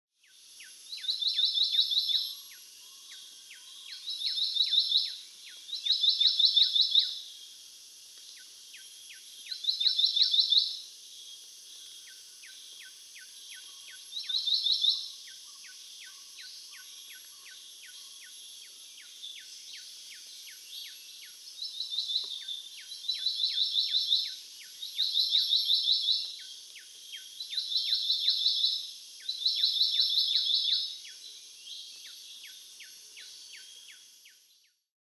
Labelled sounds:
Black-naped Monarch (Hypothymis azurea)